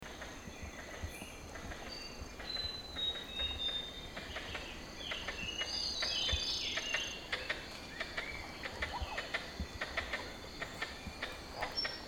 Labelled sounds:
White-throated Fantail (Rhipidura albicollis)
- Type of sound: song
- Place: Telecom loop. Fraser's Hill (Bukit Fraser), Pahang, Malaysia
- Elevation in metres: 1300
- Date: 2022-06-02 07:30